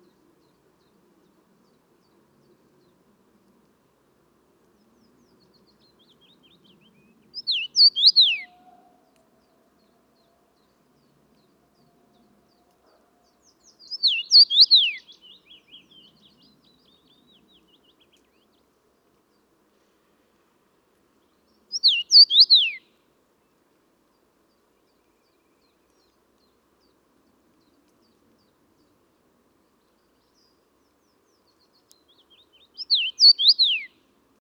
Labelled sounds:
Common Rosefinch (Carpodacus erythrinus)
- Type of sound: song